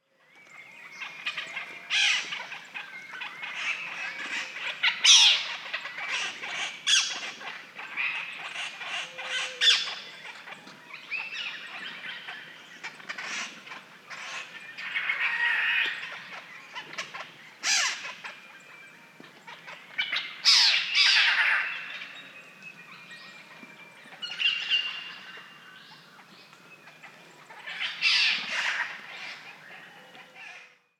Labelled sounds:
White-browed Babbler (Pomatostomus superciliosus)
- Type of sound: call
- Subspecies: ashbyi
- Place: Tomingley Rd, Dryandra Woodland, Western Australia, Australia
- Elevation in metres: 340
- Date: 2017-07-31 07:30